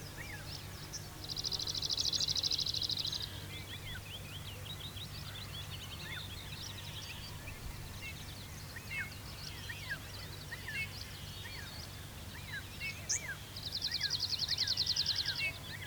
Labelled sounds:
Arctic Warbler (Phylloscopus borealis)